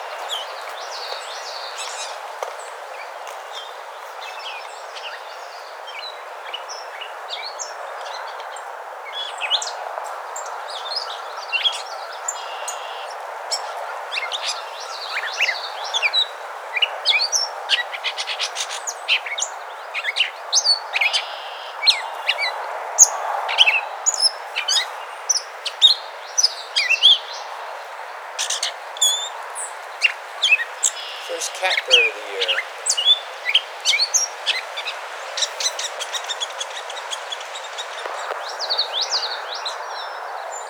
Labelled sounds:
Grey Catbird (Dumetella carolinensis)
- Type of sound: call
- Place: Thompson Park (near Middletown Township), Monmouth County, New Jersey, United States
- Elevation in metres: 20
- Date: 2023-04-28 08:00